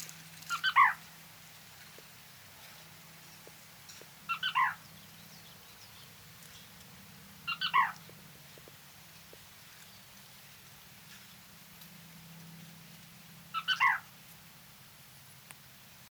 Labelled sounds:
Black Rail (Laterallus jamaicensis)
- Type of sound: song